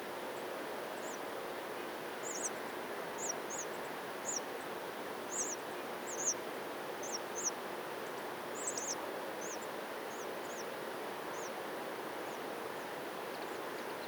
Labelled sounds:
Hawfinch (Coccothraustes coccothraustes)
- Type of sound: flight call
- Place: Marki, Wołomin County, Masovian Voivodeship, Poland
- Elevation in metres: 80
- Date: 2020-10-29 06:30